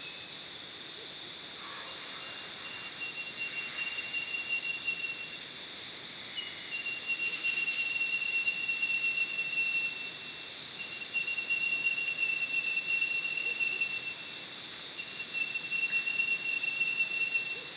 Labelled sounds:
Eastern Yellow Robin (Eopsaltria australis)
- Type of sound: song